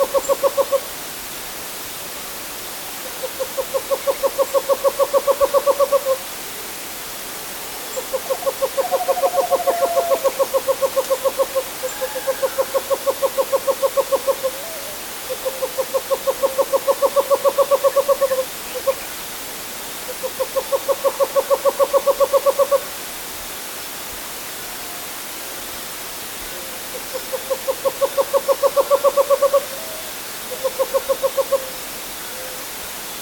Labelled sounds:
Western Screech Owl (Megascops kennicottii)